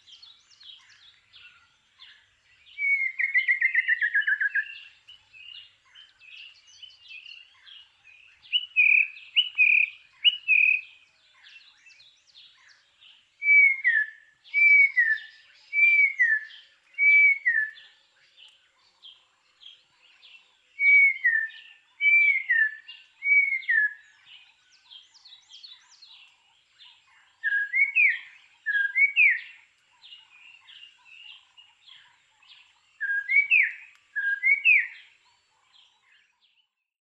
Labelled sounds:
Spotted Palm Thrush (Cichladusa guttata)
- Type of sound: song